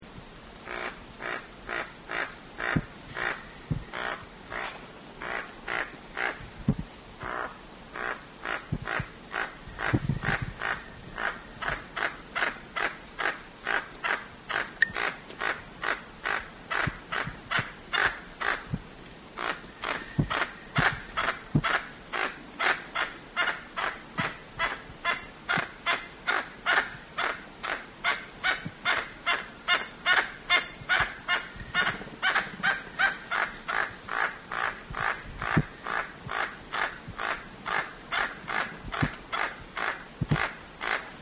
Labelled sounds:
Blue-banded Toucanet (Aulacorhynchus coeruleicinctis)
- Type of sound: Song
- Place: Old rd Cochabamba - V. Tunari, Camp 3; Carrasco NP, Cochabamba, Bolivia
- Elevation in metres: 1500
- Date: 1996-07-18 7:58